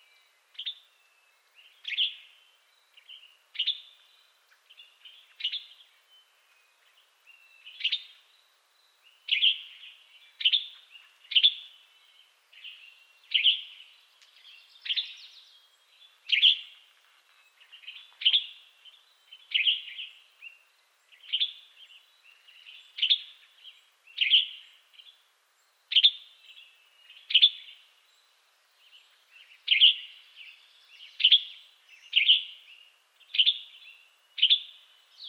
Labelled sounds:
Western Tanager (Piranga ludoviciana)